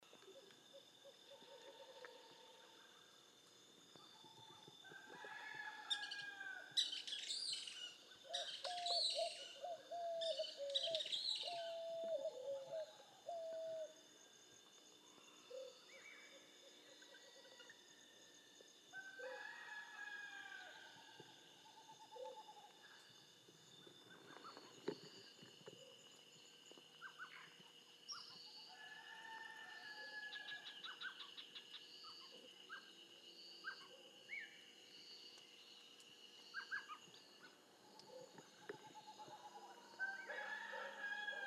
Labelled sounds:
Western Screech Owl (Megascops kennicottii)
- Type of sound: song
- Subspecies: vinaceus
- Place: Arroyo La Aduana, Álamos, Sonora, Mexico
- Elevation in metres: 500
- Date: 2018-07-23 05:03
- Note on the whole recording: faint songs from apparently two pairs, a little louder after 0:45; = M. k. sinaloensis of van Rossem